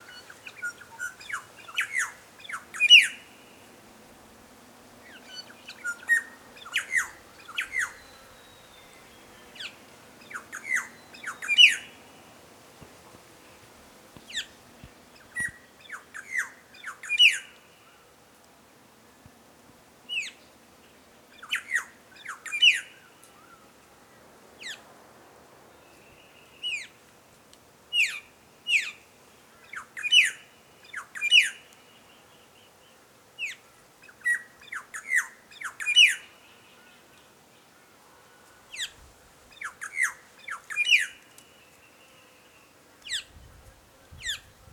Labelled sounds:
Australasian Figbird (Sphecotheres vieilloti)
- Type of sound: song
- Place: Glass House Mountains, Sunshine Coast Regional, Queensland, Australia
- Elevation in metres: 80
- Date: 2009-09-16 18:00